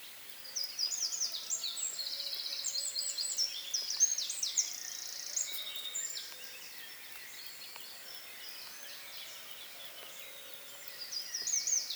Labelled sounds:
Eurasian Wren (Troglodytes troglodytes)
- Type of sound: song